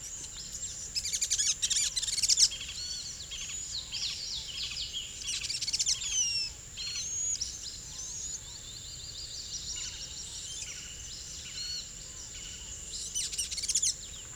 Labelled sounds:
Rose-throated Becard (Pachyramphus aglaiae)
- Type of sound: call
- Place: Boca del Río, Boca del Río, Veracruz, Mexico
- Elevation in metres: 0
- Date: 2023-07-14 07:12